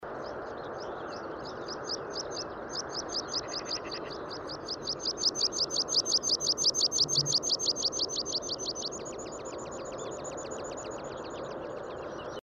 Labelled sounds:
Meadow Pipit (Anthus pratensis)
- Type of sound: song
- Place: London Borough of Havering (near Rainham), Greater London, England, United Kingdom
- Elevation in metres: 30
- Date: 2015-06-07 05:30